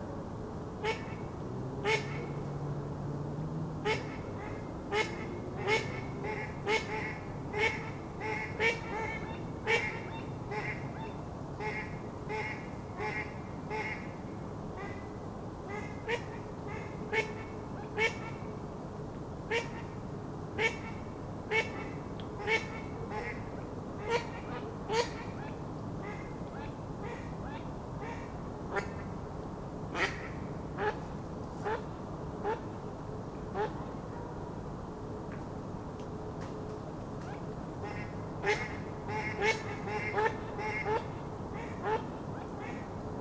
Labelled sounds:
Mallard (Anas platyrhynchos)
- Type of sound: call